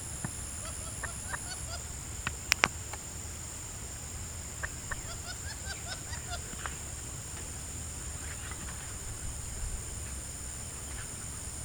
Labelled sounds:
Wattled Jacana (Jacana jacana)
- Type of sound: song